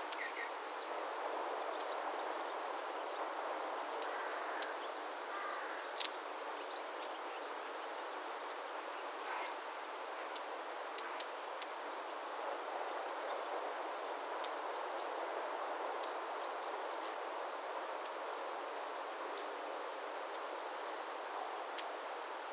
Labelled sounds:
Long-tailed Tit (Aegithalos caudatus)
- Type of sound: call